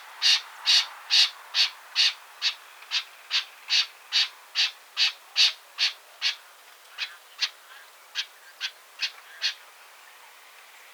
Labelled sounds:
Red-legged Partridge (Alectoris rufa)
- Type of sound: alarm call